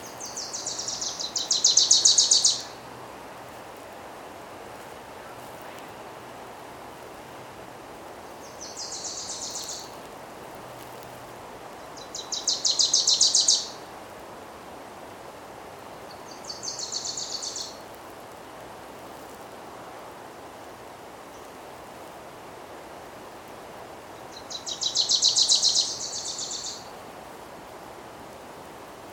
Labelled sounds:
Wilson's Warbler (Cardellina pusilla)
- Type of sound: song
- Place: Sequim, Clallam County, Washington, United States
- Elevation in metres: 30
- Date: 2021-05-01 14:30
- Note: two birds singing back and forth